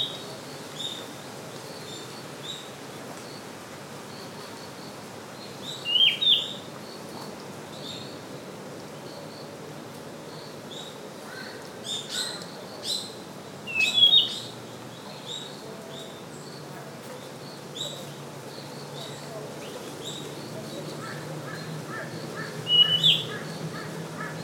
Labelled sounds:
Ryukyu Flycatcher (Ficedula owstoni)
- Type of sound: song